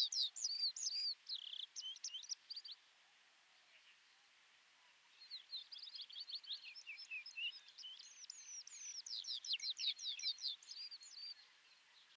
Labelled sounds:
Red-throated Pipit (Anthus cervinus)
- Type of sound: song